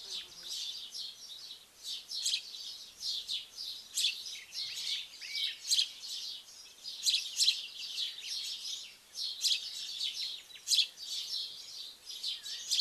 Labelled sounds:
House Sparrow (Passer domesticus)